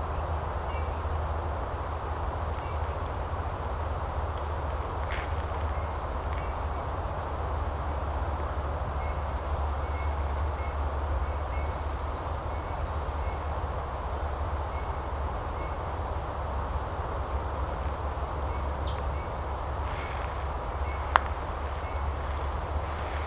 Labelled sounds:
Marsh Tit (Poecile palustris)
- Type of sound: call